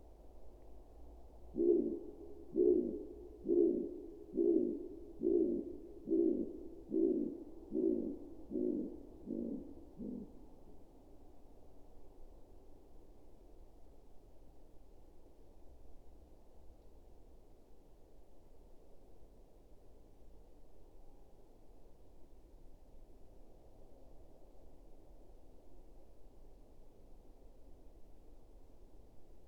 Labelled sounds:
Great Grey Owl (Strix nebulosa)
- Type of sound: song